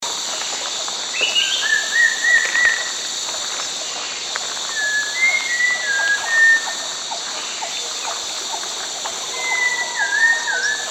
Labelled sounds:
Rufous-tailed Shama (Copsychus pyrropygus)
- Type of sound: song
- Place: Sabah: "Borneo Rainforest Lodge", 64 km W Lahad Datu, Borneo, Malaysia
- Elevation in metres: 290
- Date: 1996-07-31